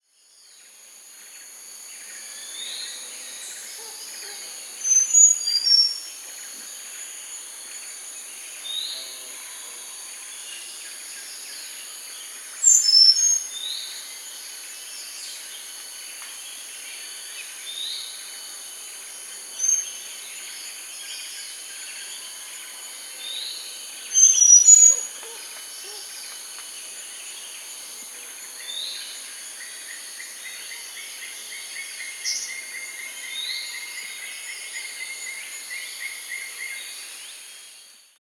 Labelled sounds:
Rufous-chested Flycatcher (Ficedula dumetoria)
- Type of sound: call, song
- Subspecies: muelleri
- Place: Jenut Muda, Taman Negara Pahang, Malaysia
- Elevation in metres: 80
- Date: 2023-08-29 08:30